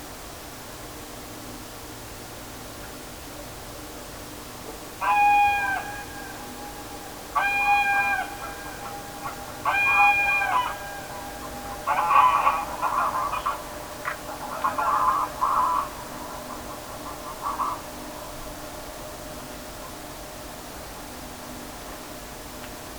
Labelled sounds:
Greylag Goose (Anser anser)
- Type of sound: nocturnal flight call
- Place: Minnertsga, Waadhoeke, Friesland, Netherlands
- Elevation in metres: 0
- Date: 2022-08-08 03:30